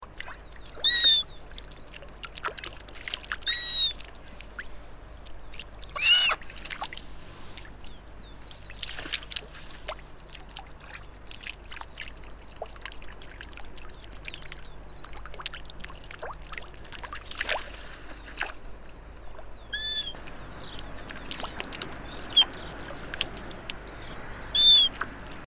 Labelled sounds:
Dolphin Gull (Leucophaeus scoresbii)
- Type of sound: call
- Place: Porvenir, Tierra del Fuego, XII Region, Chile
- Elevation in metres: 0
- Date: 2011-10-25 19:00
- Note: natural vocalization; high-pitched calls from a first cycle bird following some adult plumaged birds